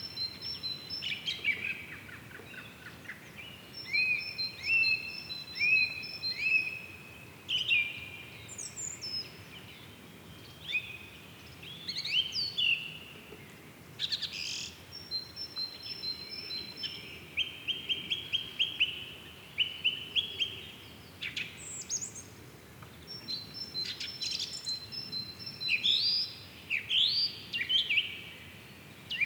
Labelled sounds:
Song Thrush (Turdus philomelos)
- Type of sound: song